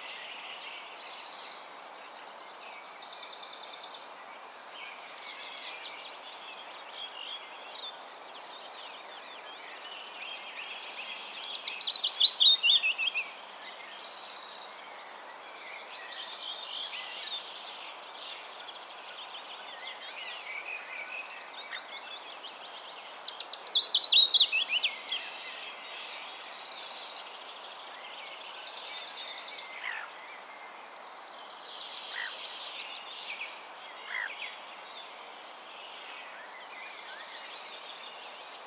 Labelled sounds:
Willow Warbler (Phylloscopus trochilus)
- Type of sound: song